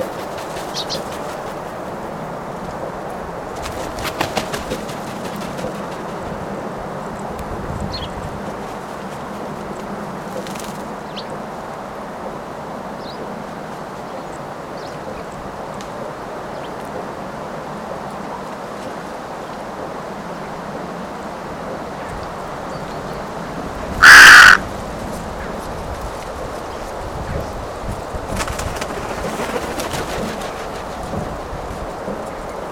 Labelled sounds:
Hooded Crow (Corvus cornix)
- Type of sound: call